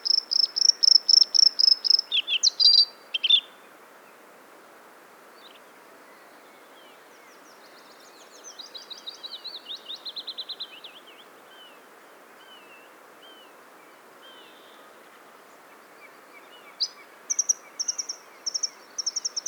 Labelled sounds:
Bluethroat (Luscinia svecica)
- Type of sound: song